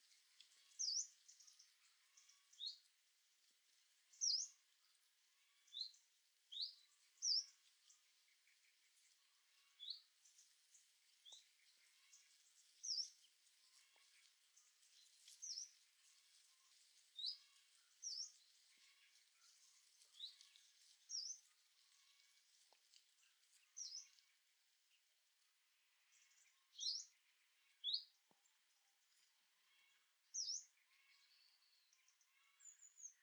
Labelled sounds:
Yellow-browed Warbler (Phylloscopus inornatus)
- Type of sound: call